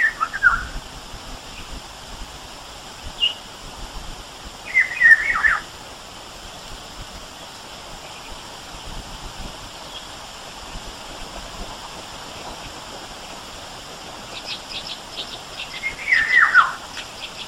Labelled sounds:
Eurasian Golden Oriole (Oriolus oriolus)
- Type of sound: song